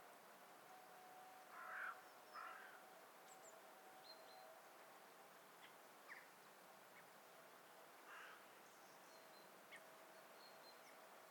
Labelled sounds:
Mistle Thrush (Turdus viscivorus)